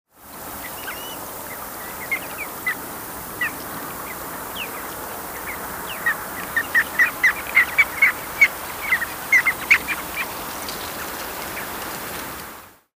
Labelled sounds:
Red Knot (Calidris canutus)
- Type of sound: call, flight call
- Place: Gator Creek, Merritt Island NWR, Brevard County, Florida, United States
- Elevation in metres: 0
- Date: 2016-09-03 11:38
- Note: first few calls from mud then several in flight